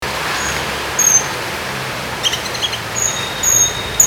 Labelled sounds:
Oriental Dwarf Kingfisher (Ceyx erithaca)
- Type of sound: call
- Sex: female, male
- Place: Yeoor hills, Thane, Maharashtra, India
- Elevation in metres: 150
- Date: 2014-06-20 10:34